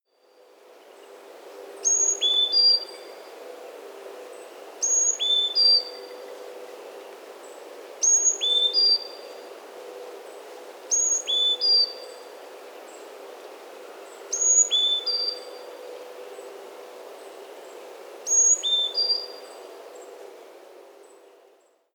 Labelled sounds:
Carolina Chickadee (Poecile carolinensis)
- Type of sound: song
- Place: Crow's Nest Natural Area Preserve, Stafford County, Virginia, United States
- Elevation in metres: 40
- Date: 2017-03-25 11:00